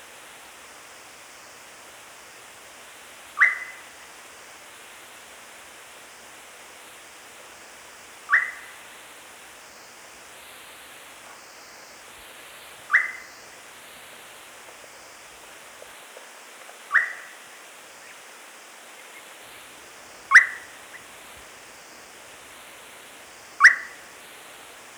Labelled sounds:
Short-tailed Antthrush (Chamaeza campanisona)